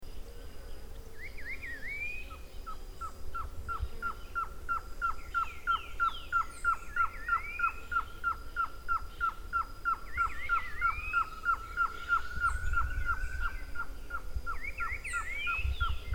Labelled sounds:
Surucua Trogon (Trogon surrucura)
- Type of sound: song
- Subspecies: surrucura
- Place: Forestal Belga (Cruce Caballero), San Pedro, Misiones, Argentina
- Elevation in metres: 420
- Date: 2019-10-19 08:00
- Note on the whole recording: BLL533-67 "AVES ARGENTINAS/AOP Inventario Fauna"